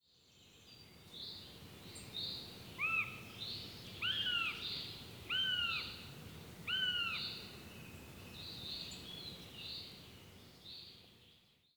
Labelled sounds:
Northern Goshawk (Accipiter gentilis)
- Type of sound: call, short call, wailing call
- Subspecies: gentilis
- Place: Naturpark Stromberg-Heuchelberg, Baden-Württemberg, Germany
- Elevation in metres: 400
- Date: 2020-05-17 09:31
- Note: Unattended recording from frequently used forest track in mixed forest. Equipment: Sony PCM-D100. Not exact location due to conservation. Under the wings of Northern Goshawk - Soundscapes